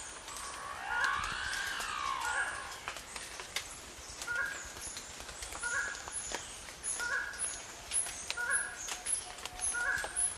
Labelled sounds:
Wattled Guan (Aburria aburri)
- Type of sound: song